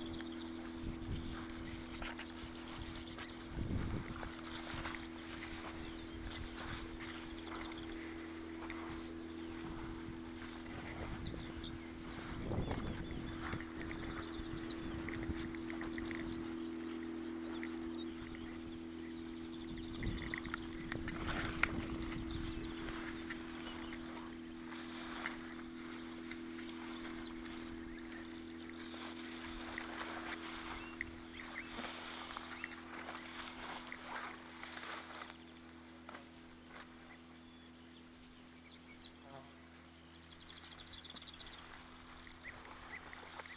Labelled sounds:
Western Yellow Wagtail (Motacilla flava)
- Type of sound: song